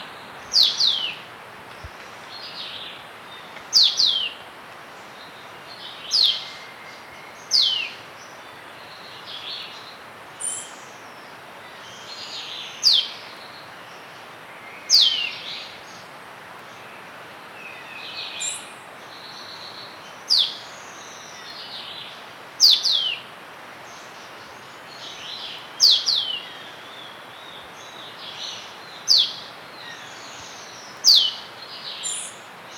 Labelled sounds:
Fulvous Shrike-Tanager (Lanio fulvus)
- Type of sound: song
- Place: Lower escalera, Bolivar, Venezuela
- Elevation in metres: 200
- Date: 2002-08-02 09:30
- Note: ID certainty 100%. (Archiv. tape 158 side B track 1 seq. A)